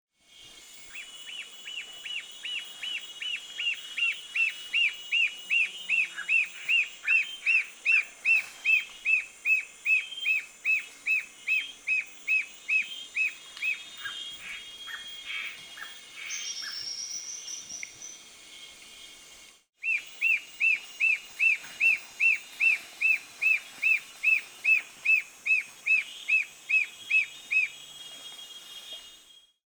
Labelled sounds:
Rufous-capped Nunlet (Nonnula ruficapilla)
- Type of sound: song
- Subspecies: nattereri
- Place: Cristalino Jungle Lodge, MT, Brazil
- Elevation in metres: 200
- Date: 2011-09-02 11:35